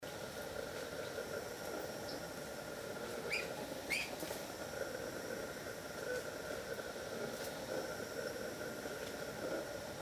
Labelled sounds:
Sangihe Shrikethrush (Coracornis sanghirensis)
- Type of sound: call
- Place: Gunung Sahendaruman, Kepulauan Sangihe, North Sulawesi, Indonesia
- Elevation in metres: 850
- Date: 2014-01-30 10:00